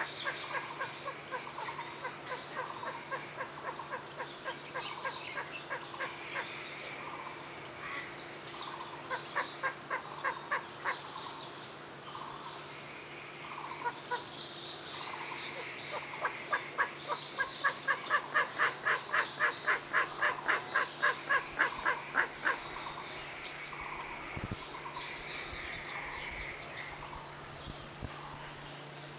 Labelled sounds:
Mallard (Anas platyrhynchos)
- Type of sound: call